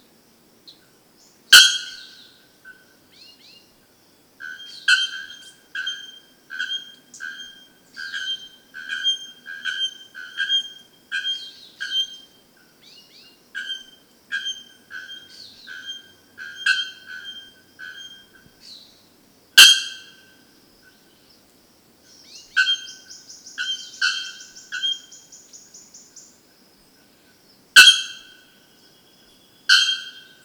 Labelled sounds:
Bare-throated Bellbird (Procnias nudicollis)